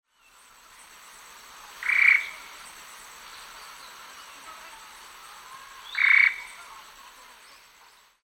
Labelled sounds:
Bay Wren (Cantorchilus nigricapillus)
- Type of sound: call
- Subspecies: connectens
- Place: Esmeraldas: La Pampa near Cayapas-Mataje Ecological Reserve, Ecuador
- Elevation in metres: 5
- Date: 1999-12-16